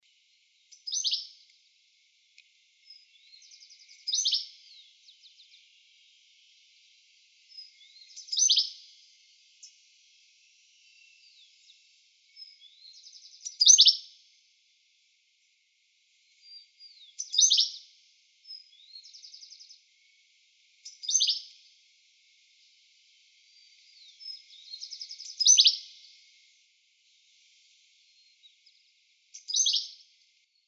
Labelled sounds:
Cabanis's Wren (Cantorchilus modestus)
- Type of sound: song
- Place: Heredia, Heredia, Heredia Province, Costa Rica
- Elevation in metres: 1100
- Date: 2014-03-19 09:30